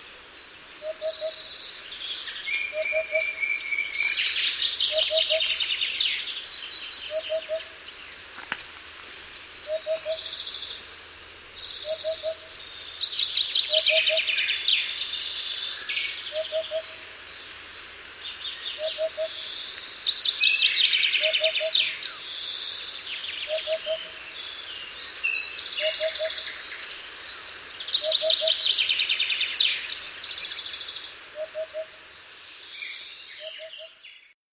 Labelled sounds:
Eurasian Hoopoe (Upupa epops)
- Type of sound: song